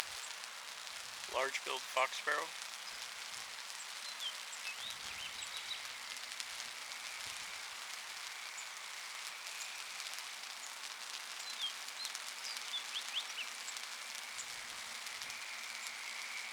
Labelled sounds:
Thick-billed Fox Sparrow (Passerella megarhyncha)
- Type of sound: song
- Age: adult
- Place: Mount Byrant, Klamath County, Oregon, United States
- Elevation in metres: 1500
- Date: 2022-06-03 13:35